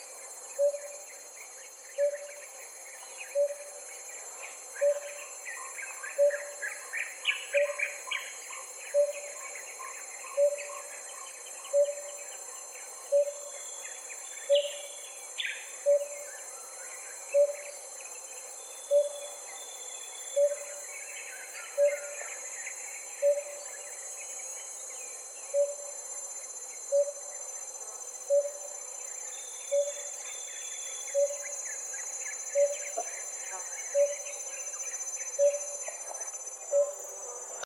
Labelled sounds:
Yellow-billed Barbet (Trachyphonus purpuratus)
- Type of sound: song